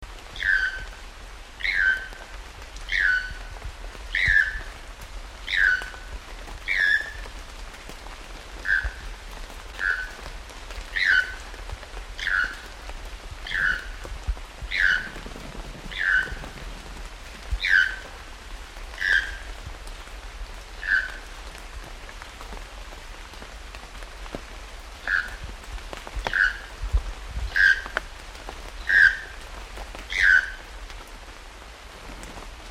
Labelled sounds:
Choco Toucan (Ramphastos brevis)
- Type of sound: call
- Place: Loma Alta, Guayas, Ecuador
- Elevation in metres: 250
- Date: 2006-07-10 7:00